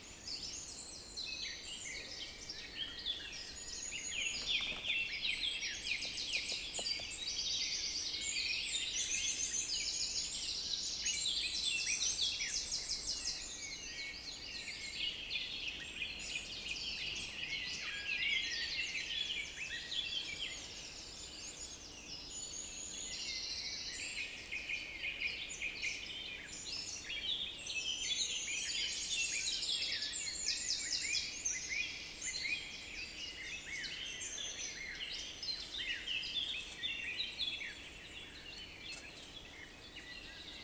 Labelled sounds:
Great Spotted Woodpecker (Dendrocopos major)